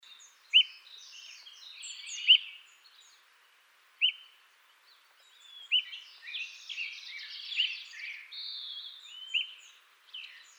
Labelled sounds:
Greater Pewee (Contopus pertinax)
- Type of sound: call
- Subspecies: pertinax
- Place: Rucker Canyon, Chiricahua Mountains, United States
- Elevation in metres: 1800
- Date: 2016-05-29 07:07
- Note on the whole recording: calls from high, exposed perch; individual No 3 recorded today, 1st recording